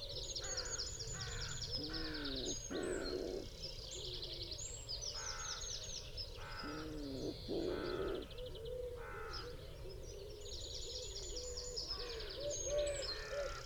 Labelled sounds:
Common Wood Pigeon (Columba palumbus)
- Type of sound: call